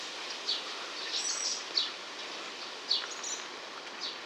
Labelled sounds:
Fieldfare (Turdus pilaris)
- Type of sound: alarm call, call, modulated call
- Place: Tartu, Tartu City, Tartu maakond, Estonia
- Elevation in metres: 70
- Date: 2020-07-06 11:00